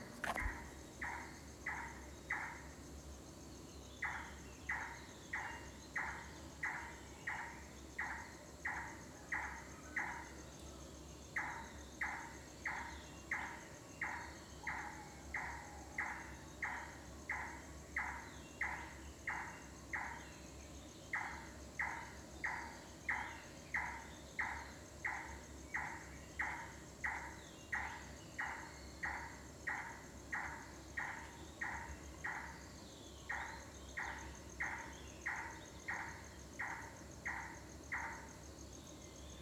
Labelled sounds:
Large-tailed Nightjar (Caprimulgus macrurus)
- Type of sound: call, song
- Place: Panjia, Danzhou, Hainan, China
- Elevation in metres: 130
- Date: 2023-03-17 05:30